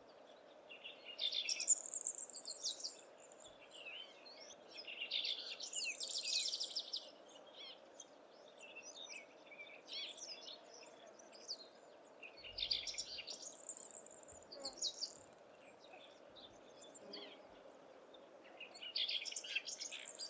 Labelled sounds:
Lark-like Bunting (Emberiza impetuani)
- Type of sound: song